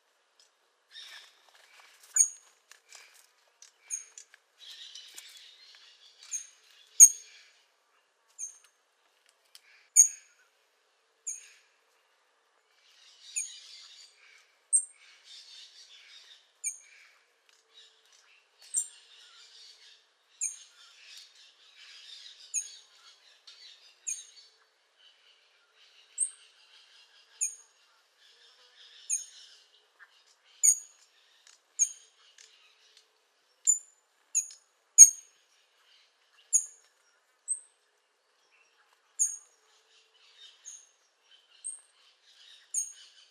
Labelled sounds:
Cinnamon-bellied Saltator (Saltator grandis)
- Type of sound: call